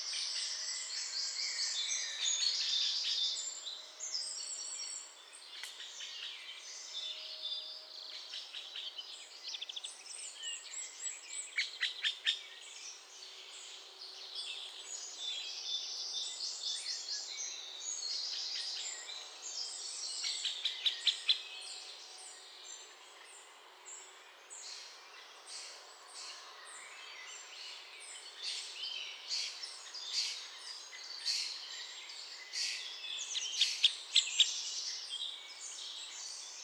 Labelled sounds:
Middle Spotted Woodpecker (Dendrocoptes medius)